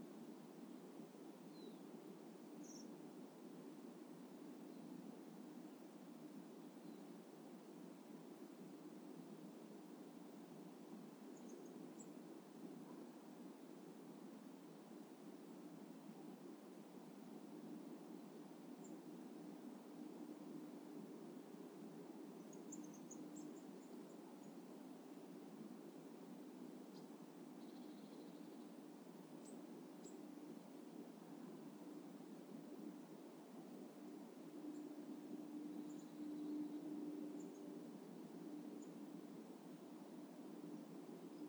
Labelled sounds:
Marsh Tit (Poecile palustris)
- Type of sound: call
- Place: Bobingen / Schwettinger -in Bayern, Germany
- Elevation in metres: 516
- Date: 2018-11-20